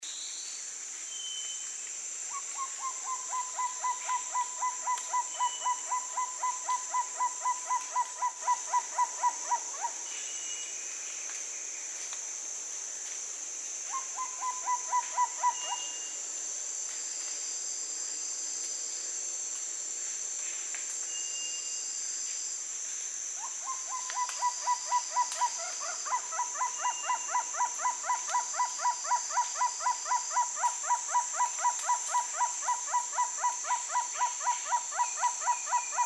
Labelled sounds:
Black-tailed Trogon (Trogon melanurus)
- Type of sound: song
- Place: Allpahuayo-Mishana Reserve, Loreto, Peru
- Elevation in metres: 130
- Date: 2015-12-21 10:30
- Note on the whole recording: Song in response to playback from a male about 25m up in canopy of taller varillal forest